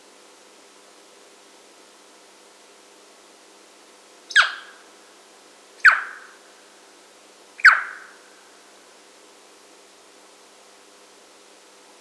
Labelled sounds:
Boreal Owl (Aegolius funereus)
- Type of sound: alarm call, call
- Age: adult
- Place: Straumsbukta SNI, Norway
- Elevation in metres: 10
- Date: 2023-01-18 03:00
- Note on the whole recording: OVERNIGHT RECORDING. Sharp calls at 0:04 and 3:15 - rest is as original in field